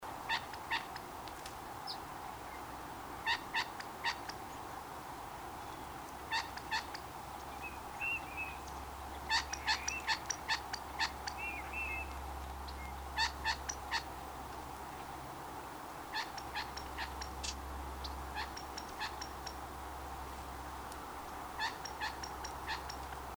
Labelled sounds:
Gambel's Quail (Callipepla gambelii)
- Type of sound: call
- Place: Henderson Bird Viewing Preserve, Henderson, Nevada, United States
- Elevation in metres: 500
- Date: 2013-02-09 07:15